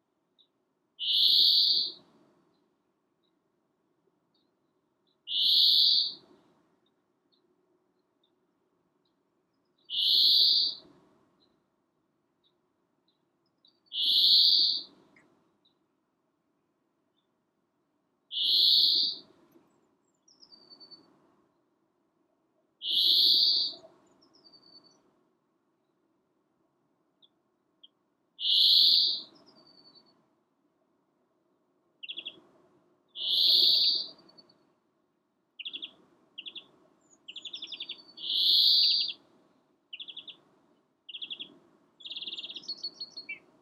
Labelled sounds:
European Greenfinch (Chloris chloris)
- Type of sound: song